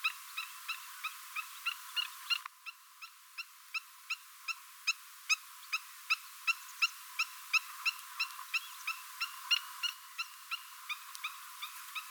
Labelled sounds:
Black-winged Stilt (Himantopus himantopus)
- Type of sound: alarm call